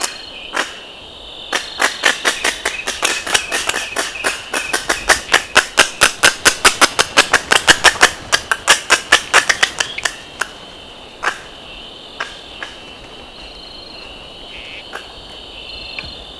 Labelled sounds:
Oilbird (Steatornis caripensis)